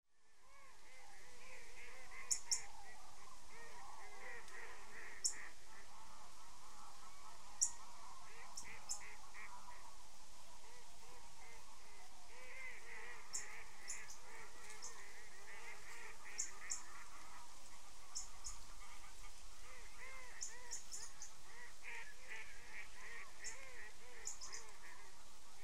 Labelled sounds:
European Robin (Erithacus rubecula)
- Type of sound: aberrant, call
- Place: Akcja Siemianowka Bird Ringing Station (near Siemianowka), Podlaskie Voivodeship, Poland
- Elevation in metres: 150
- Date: 2020-10-17 17:00